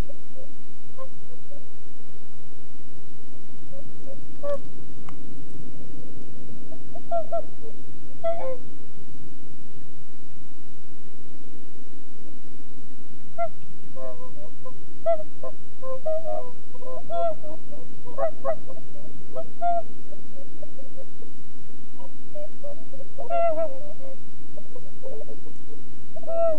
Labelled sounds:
Whooper Swan (Cygnus cygnus)
- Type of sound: call